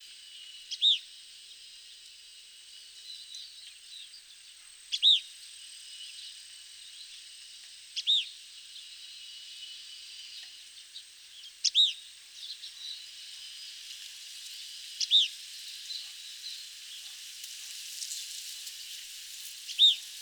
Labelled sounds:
Cassin's Kingbird (Tyrannus vociferans)
- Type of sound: call
- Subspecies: vociferans
- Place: Oaxaca, San Augustin Etla, terreno de Golf, Mexico
- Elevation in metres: 1700
- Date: 2020-05-17 20:00